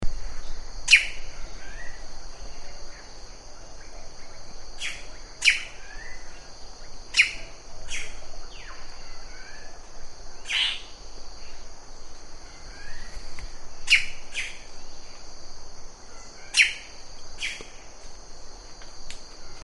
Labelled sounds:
White-lined Antbird (Myrmoborus lophotes)
- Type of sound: call
- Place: Manu Learning Center, Madre de Dios, Peru
- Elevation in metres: 500
- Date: 2011-07-08 10:33
- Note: Sharp, harsh calls and barks. Mixed flock with Black-faced Antbird, Ornate Antwren and others. habitat is Guadua bamboo grove surrounded by advanced secondary forest